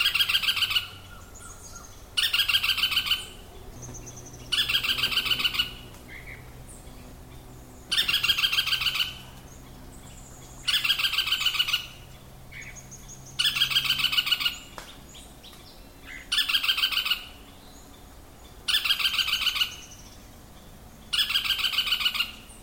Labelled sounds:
White-eyed Foliage-gleaner (Automolus leucophthalmus)
- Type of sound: call